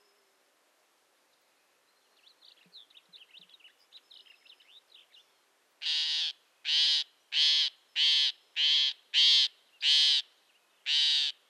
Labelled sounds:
Loggerhead Shrike (Lanius ludovicianus)